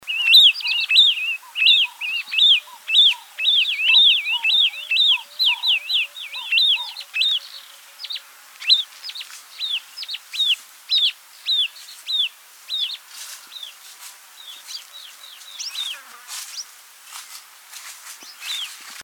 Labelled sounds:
Yellow-throated Longclaw (Macronyx croceus)
- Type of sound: call
- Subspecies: tertius
- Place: northern Arabuko-Sokoke grass area, Malindi, Kilifi County (approx loc), Kenya
- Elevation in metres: 80
- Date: 2018-12-03 10:44